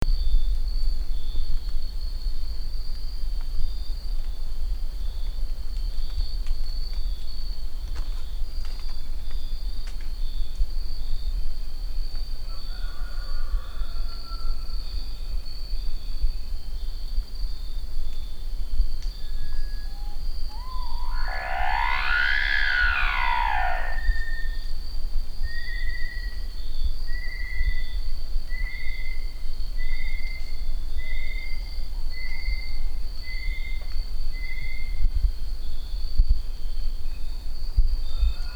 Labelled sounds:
Wattled Guan (Aburria aburri)
- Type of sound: song
- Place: Distrito Metropolitano de Quito, Pichincha, Parroquia Nanegalito, Nueva Granada, Hacienda Los Yumbos, Ecuador
- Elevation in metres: 1600
- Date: 2020-08-14 04:42